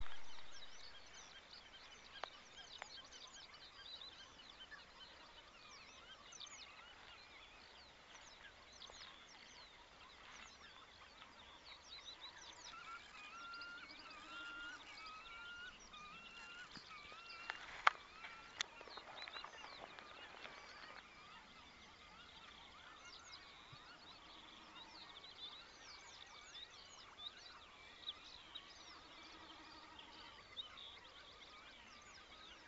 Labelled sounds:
Black-tailed Godwit (Limosa limosa)
- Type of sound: call, song
- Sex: male
- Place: Poretskiy rayon, Chuvashia, Russian Federation
- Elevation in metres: 80
- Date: 2013-04-21 07:00